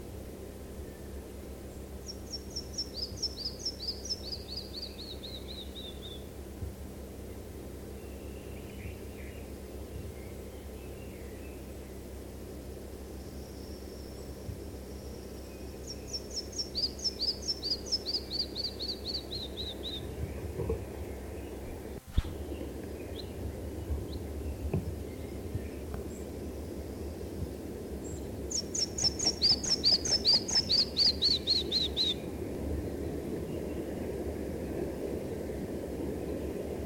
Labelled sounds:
Red-breasted Flycatcher (Ficedula parva)
- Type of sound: song
- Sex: male
- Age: adult
- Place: Kinda Municipality, Östergötland County, Sweden
- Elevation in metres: 110
- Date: 1976-05-21 06:00